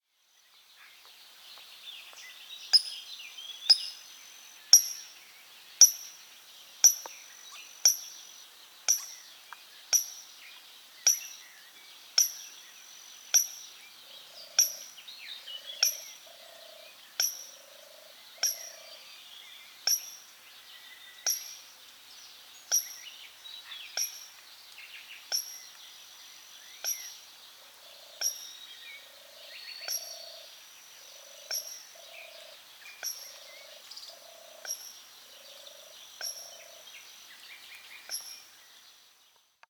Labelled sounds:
Eurasian Coot (Fulica atra)
- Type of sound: call
- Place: Torano, TE, Italy
- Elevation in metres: 190
- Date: 2016-05-11 18:30
- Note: An adult driving three little chicks among reeds